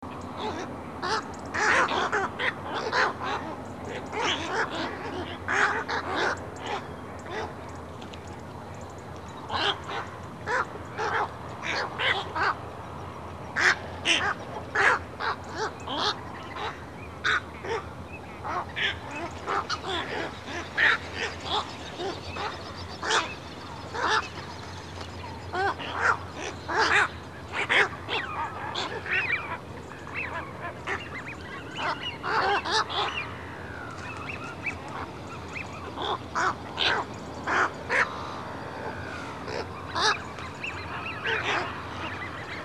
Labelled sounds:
Little Egret (Egretta garzetta)
- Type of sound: call
- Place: Saintes-Maries-de-la-Mer, Bouches-du-Rhone, Provence-Alpes-Côte d'Azur, France
- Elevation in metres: 0
- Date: 1992-12-13